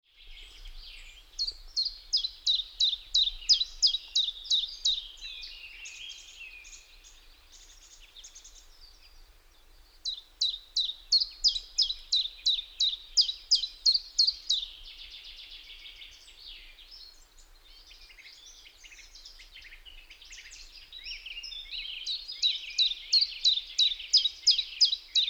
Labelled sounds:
Common Chiffchaff (Phylloscopus collybita)
- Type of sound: song
- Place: Gmina Dzierzgowo (near Brzozowo-Łęg), mławski, mazowieckie, Poland
- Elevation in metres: 150
- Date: 2019-04-16 09:30